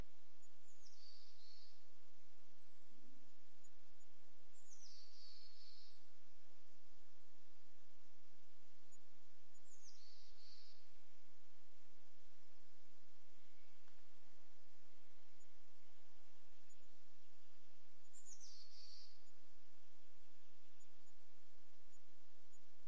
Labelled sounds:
Boreal Chickadee (Poecile hudsonicus)
- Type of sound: call
- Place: Division No. 10, Subd. C (near Happy Valley-Goose Bay), Division No. 10, Newfoundland and Labrador, Canada
- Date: 2017-06-13 04:00